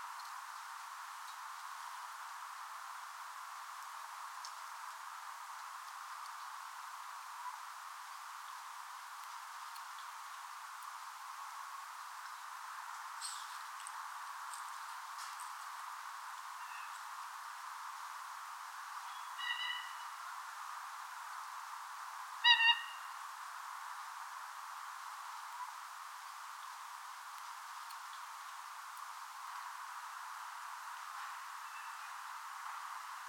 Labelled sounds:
Eurasian Coot (Fulica atra)
- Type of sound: flight call